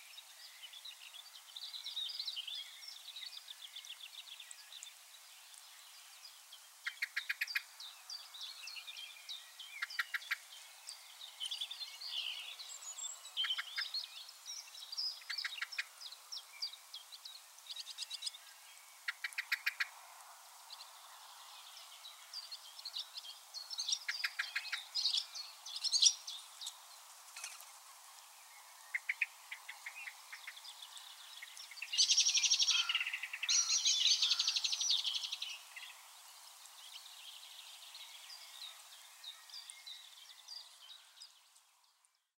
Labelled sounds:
Common Blackbird (Turdus merula)
- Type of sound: call